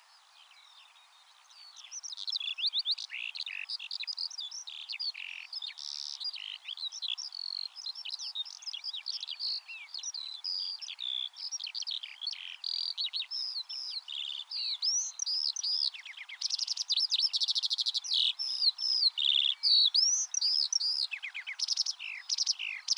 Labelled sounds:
Eurasian Skylark (Alauda arvensis)
- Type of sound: song
- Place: Réserve du GONm (near Saint-Sylvain), Calvados, Normandy, France
- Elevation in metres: 60
- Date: 2024-04-12 09:49